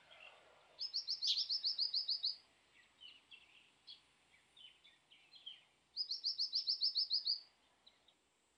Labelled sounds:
Tropical Gnatcatcher (Polioptila plumbea)
- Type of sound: song
- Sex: male
- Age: adult
- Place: Dr. Leon Croizat (near Coro), Miranda, Falcón, Venezuela
- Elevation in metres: 10
- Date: 2023-10-10 08:30